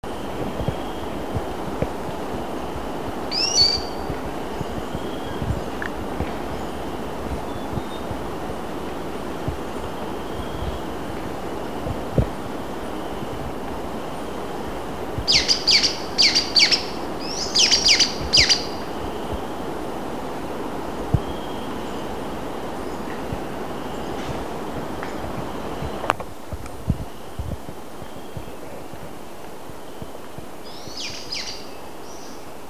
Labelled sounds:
White-banded Tyrannulet (Mecocerculus stictopterus)
- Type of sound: call
- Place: Hualte, Pandachi, Cajamarca, Peru
- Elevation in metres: 2650
- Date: 2006-02-07 7:00